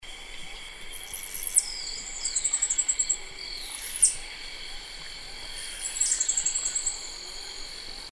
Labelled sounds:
Greater Sooty Owl (Tyto tenebricosa)
- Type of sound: call?
- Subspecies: arfaki
- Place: Garden House, Arfak Mountains, Papua, Indonesia
- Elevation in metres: 1800
- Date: 2009-07-14 20:00
- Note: from a flying bird